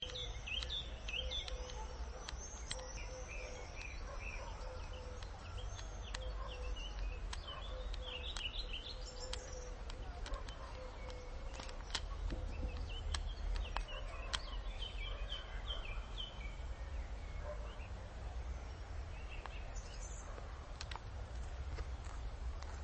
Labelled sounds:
Song Thrush (Turdus philomelos)
- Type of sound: song
- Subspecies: philomelos
- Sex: male
- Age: adult
- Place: Gmina Kęty (near Kęty), Powiat oświęcimski, Małopolskie, Poland
- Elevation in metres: 280
- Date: 2021-05-10 19:00